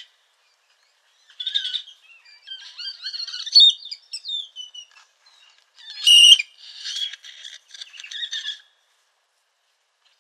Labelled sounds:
Great-tailed Grackle (Quiscalus mexicanus)